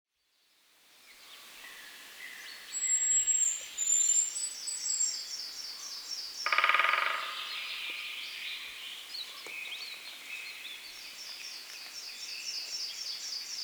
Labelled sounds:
Hazel Grouse (Tetrastes bonasia)
- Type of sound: song
- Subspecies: bonasia
- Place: Heby, Uppsala, Sweden
- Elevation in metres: 70
- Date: 2014-04-20 10:00